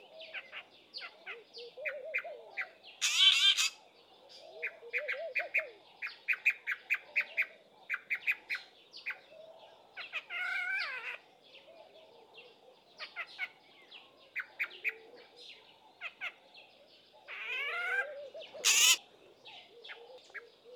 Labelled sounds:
Fork-tailed Drongo (Dicrurus adsimilis)
- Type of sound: call, imitation
- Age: adult
- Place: Grahamstown, Western District, Eastern Cape, South Africa
- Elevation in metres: 600
- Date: 2020-11-29 07:30
- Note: Bird responding to a domestic cat below the tree it was sitting in in a suburban garden. This particular bird often mimics the cats in the garden